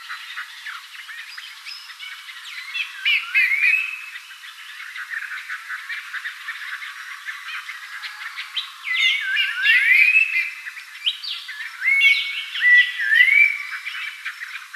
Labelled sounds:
Tanzanian Illadopsis (Illadopsis distans)
- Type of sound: song